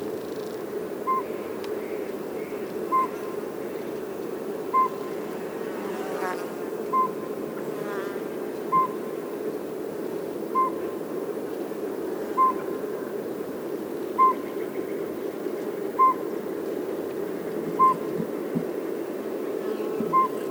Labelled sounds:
Northern Pygmy Owl (Glaucidium californicum)
- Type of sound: call